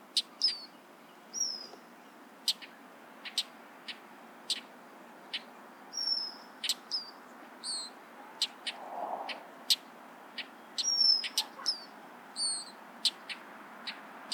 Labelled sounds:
Brewer's Blackbird (Euphagus cyanocephalus)
- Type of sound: call